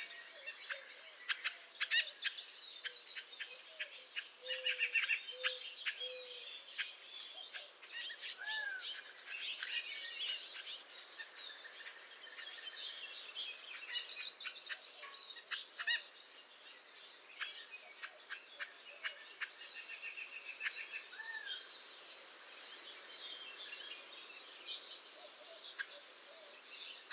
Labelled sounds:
White-breasted Nuthatch (Sitta carolinensis)